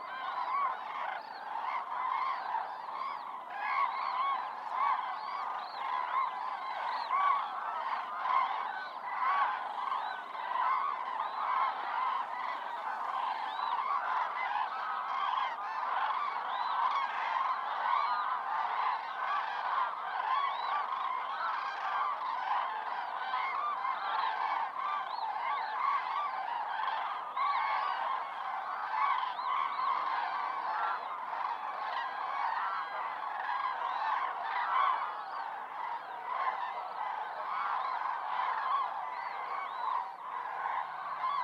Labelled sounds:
Common Crane (Grus grus)